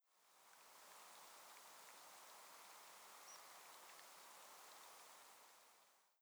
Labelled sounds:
Tree Pipit (Anthus trivialis)
- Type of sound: nocturnal flight call
- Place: Kabeltromlebakken, Grenen, Skagen, Fredrikshavn Kommune, Denmark
- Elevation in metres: 0
- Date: 2020-08-19 03:16